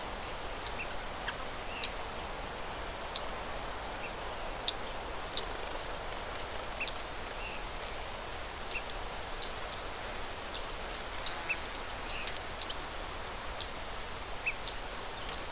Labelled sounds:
Black-throated Grey Warbler (Setophaga nigrescens)
- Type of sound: call
- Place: Volcán del Fuego, Jalisco, Mexico
- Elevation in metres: 1200
- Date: 2002-03-25 17:30
- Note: ID certainty 90%. (Archiv. tape 141 side B track 41 seq. C)